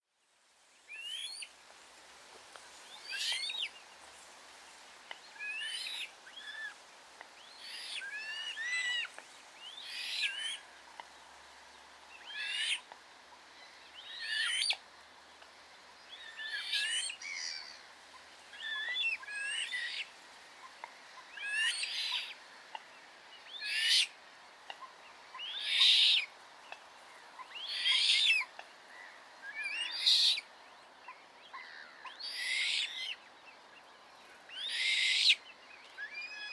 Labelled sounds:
Eurasian Coot (Fulica atra)
- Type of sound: begging call
- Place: Tallinn, Tallinn City, Harju maakond, Estonia
- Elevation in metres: 40
- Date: 2021-07-03 07:00